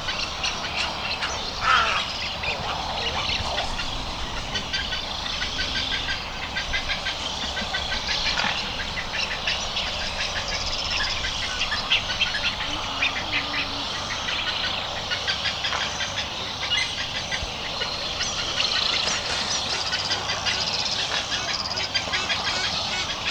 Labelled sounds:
Black-headed Heron (Ardea melanocephala)
- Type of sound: begging call